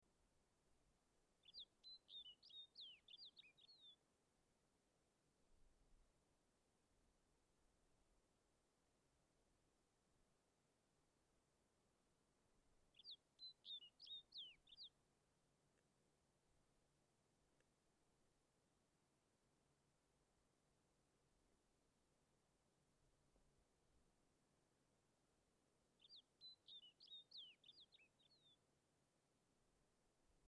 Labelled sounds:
Snow Bunting (Plectrophenax nivalis)
- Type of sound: song
- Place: Cairngorms National Park, Highland, Scotland, United Kingdom
- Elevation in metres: 1000
- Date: 2019-05-28 16:15
- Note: Territorial bird singing from boulder songpost